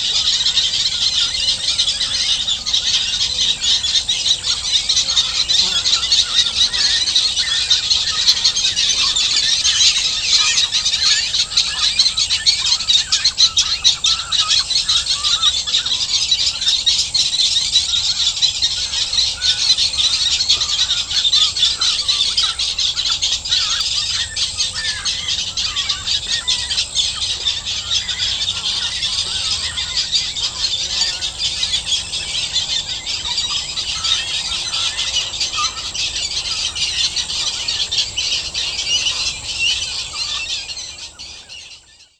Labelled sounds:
Pygmy Cormorant (Microcarbo pygmaeus)
- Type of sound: begging call